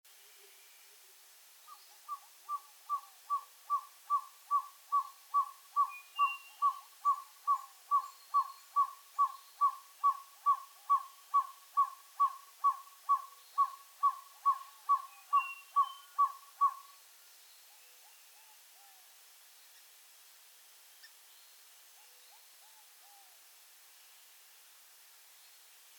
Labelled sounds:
Black-tailed Trogon (Trogon melanurus)
- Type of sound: song
- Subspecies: eumorphus
- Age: adult
- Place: Chalalán Lodge, Parque Nacional Madidi, La Paz, Bolivia
- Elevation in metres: 360
- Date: 2023-11-01 06:26
- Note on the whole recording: not seen; singing from the canopy